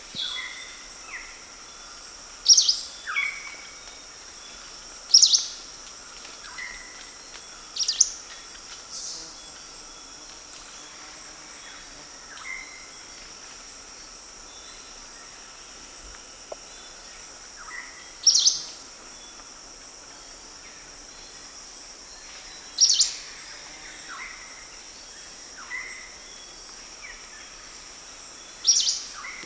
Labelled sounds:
Green Warbler (Phylloscopus nitidus)
- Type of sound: call
- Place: Sinharaja Research Center, Sabaragamuwa Province, Sri Lanka
- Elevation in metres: 480
- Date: 2016-12-03 11:00